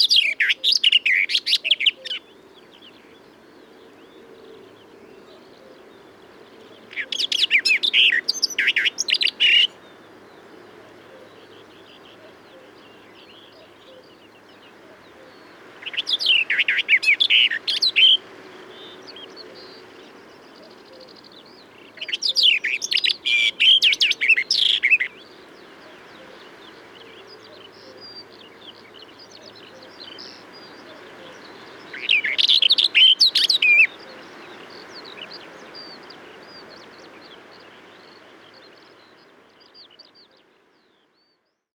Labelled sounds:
Barred Warbler (Curruca nisoria)
- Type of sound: song